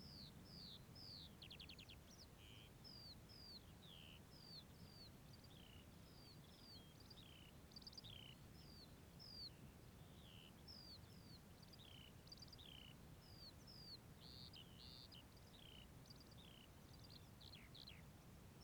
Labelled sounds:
Eurasian Skylark (Alauda arvensis)
- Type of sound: song